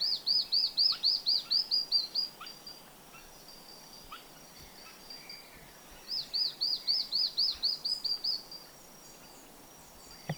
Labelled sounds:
Tropical Gnatcatcher (Polioptila plumbea)
- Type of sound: song